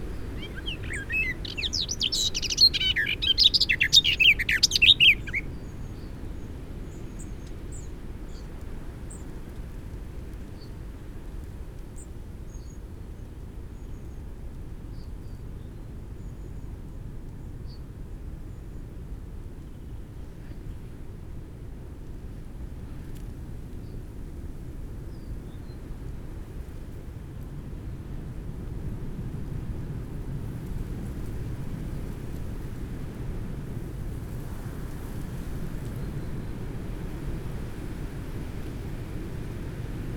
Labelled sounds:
Eurasian Blackcap (Sylvia atricapilla)